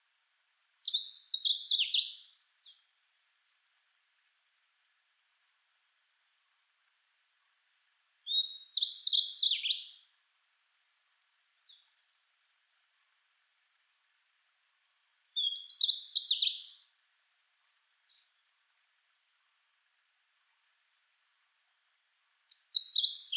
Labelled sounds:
Slaty-bellied Tesia (Tesia olivea)
- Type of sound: song